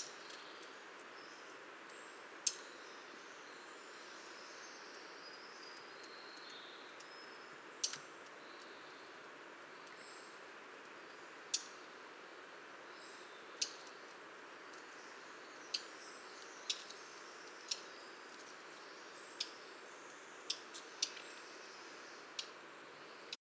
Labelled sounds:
Dark-eyed Junco (Junco hyemalis)
- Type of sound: call